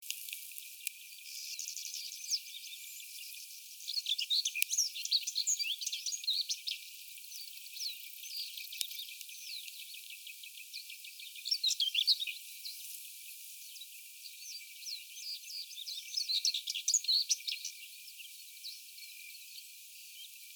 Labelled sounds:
Common Whitethroat (Curruca communis)
- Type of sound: song
- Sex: male
- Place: Alatyr, Russian Federation
- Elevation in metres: 80
- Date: 2014-06-19 20:00